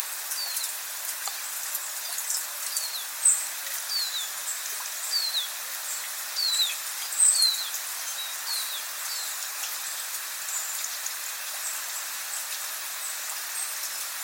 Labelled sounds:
Eurasian Siskin (Spinus spinus)
- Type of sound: flight call
- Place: Briteiros (Santo Estêvão), Guimarães, Braga, Portugal
- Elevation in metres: 130
- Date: 2022-10-29 16:03